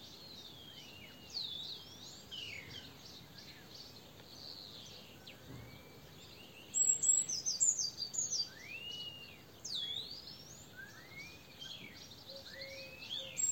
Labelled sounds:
Eurasian Blue Tit (Cyanistes caeruleus)